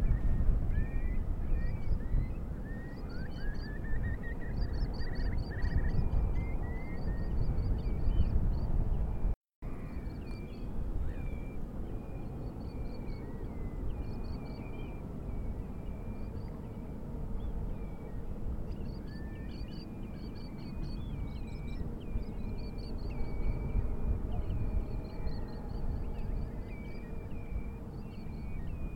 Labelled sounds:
Sandwich Tern (Thalasseus sandvicensis)
- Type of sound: begging call